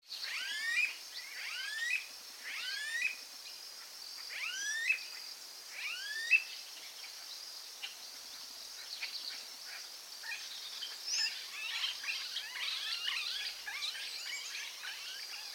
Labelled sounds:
Smooth-billed Ani (Crotophaga ani)
- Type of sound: song
- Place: Belo Oriente, Minas Gerais, Brazil
- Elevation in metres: 260
- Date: 2013-08-01 11:00